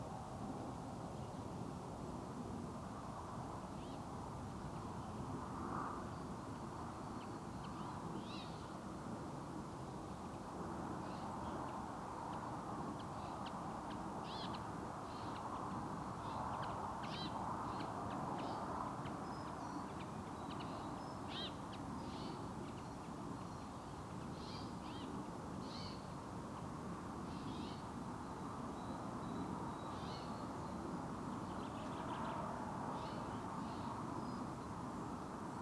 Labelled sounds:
Brambling (Fringilla montifringilla)
- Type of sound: flight call
- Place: Gambaiseuil, Yvelines, Île-de-France, France
- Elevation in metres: 150
- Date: 2018-02-18 08:00